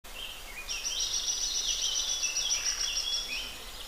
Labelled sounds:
Lesser Spotted Woodpecker (Dryobates minor)
- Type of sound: song
- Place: observatorio del acebrón, el rocío, huelva, andalucía, Spain
- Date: 2016-06-22
- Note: El hábitat consiste en un bosque de ribera humbrío con álamos y otros árboles de humbría con sotobosque de zarzas, madreselvas, zarzaparrillas, helechos, y otras plantas que necesitan gran humedad. más allá del cauce hay un bosque mixto de encinas, alcornoques y pinos